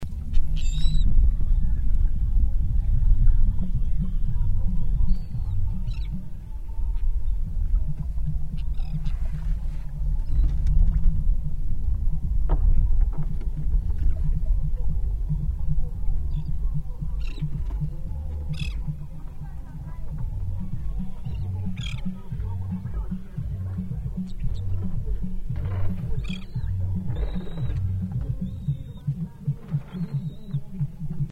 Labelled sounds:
Royal Tern (Thalasseus maximus)
- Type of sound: call
- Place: Bocas del Atrato, Turbo, Antioquia, Colombia
- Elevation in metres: 0
- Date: 2012-11-22 15:00
- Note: 2 individuals flying low (25-30m) above sea level